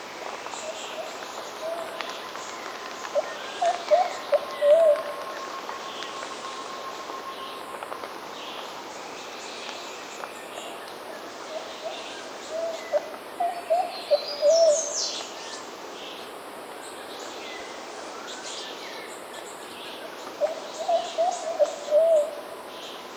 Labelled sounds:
Plumbeous Pigeon (Patagioenas plumbea)
- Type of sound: song
- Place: Serra da Cantareira, Guarulhos, São Paulo, Brazil
- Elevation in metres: 890
- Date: 1995-01-08 9:10